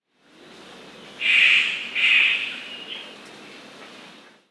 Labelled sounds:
Victoria's Riflebird (Ptiloris victoriae)
- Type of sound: song
- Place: Mt Lewis, Queensland, Australia
- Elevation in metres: 550
- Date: 2017-01-24 07:30
- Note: Double rasp